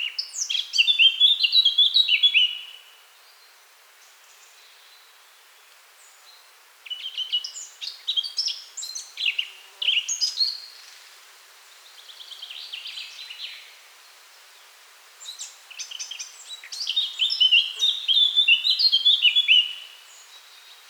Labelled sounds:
Eurasian Blackcap (Sylvia atricapilla)
- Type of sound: song